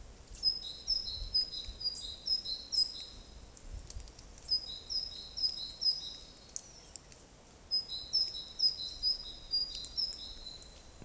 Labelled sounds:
Great Tit (Parus major)
- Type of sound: song
- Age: adult
- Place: Meissen (near Moritzburg), Saxony, Germany
- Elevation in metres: 180
- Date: 2022-01-23 10:18